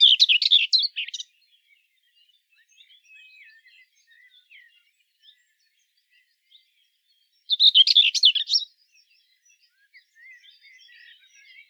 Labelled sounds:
Common Whitethroat (Curruca communis)
- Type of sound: song